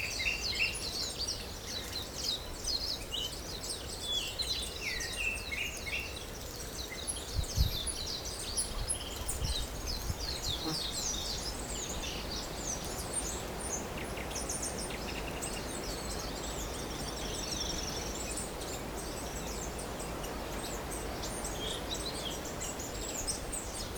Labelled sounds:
Chestnut-flanked White-eye (Zosterops erythropleurus)